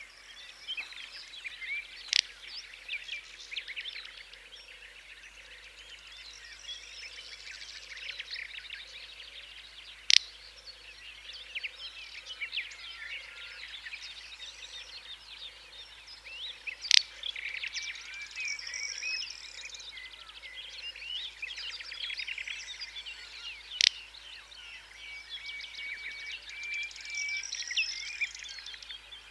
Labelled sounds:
Little Bustard (Tetrax tetrax)
- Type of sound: song
- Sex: male
- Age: adult
- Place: Arrondissement du Vigan (near Pompignan), Gard, Occitanie, France
- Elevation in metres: 160
- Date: 2023-06-02 05:45